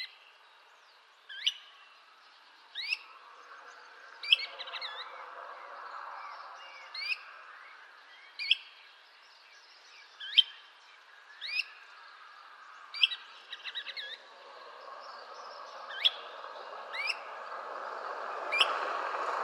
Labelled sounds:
Nutting's Flycatcher (Myiarchus nuttingi)
- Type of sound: dawn song